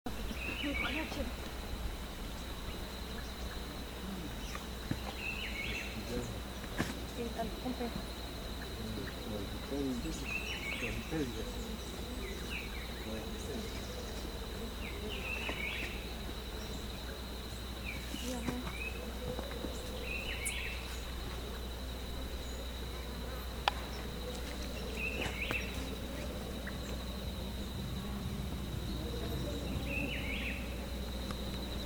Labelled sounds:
Rufous-browed Peppershrike (Cyclarhis gujanensis)
- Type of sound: song
- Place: Tibacuy, Cuchilla del Quinini, Cundinamarca, Colombia
- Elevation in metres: 1500
- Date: 2011-08-15 08:00